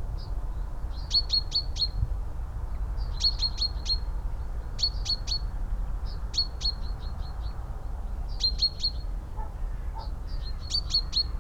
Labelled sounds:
Common Chaffinch (Fringilla coelebs)